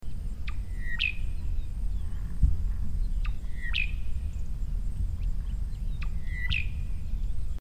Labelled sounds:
Croaking Cisticola (Cisticola natalensis)
- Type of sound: song
- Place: Buliisa, Bulisa, Western Region, Uganda
- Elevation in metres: 650
- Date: 2000-04-11 09:30